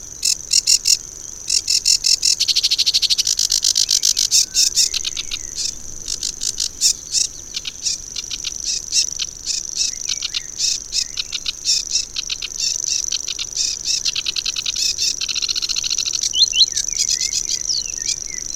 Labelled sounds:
Sedge Warbler (Acrocephalus schoenobaenus)
- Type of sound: song